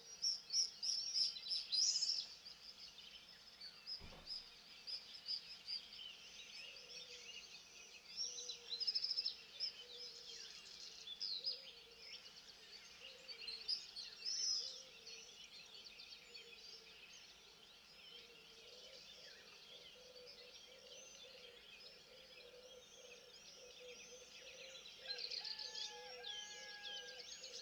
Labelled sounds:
Common Swift (Apus apus)
- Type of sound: flight call